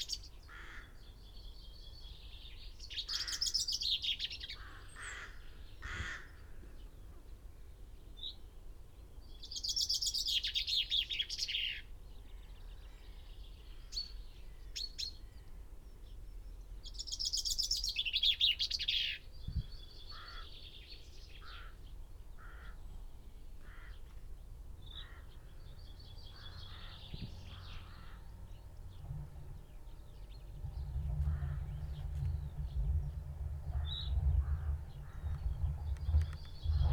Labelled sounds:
Common Chaffinch (Fringilla coelebs)